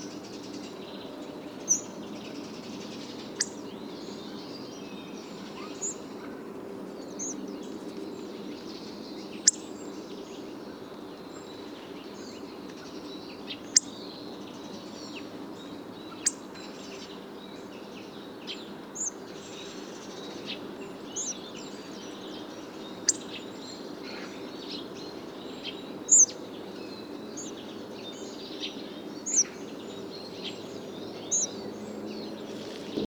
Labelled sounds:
Hawfinch (Coccothraustes coccothraustes)
- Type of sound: call